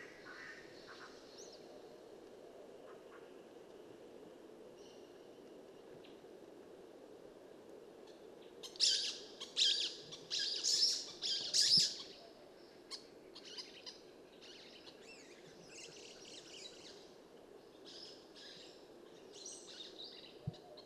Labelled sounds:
Sulphur-bellied Flycatcher (Myiodynastes luteiventris)
- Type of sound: call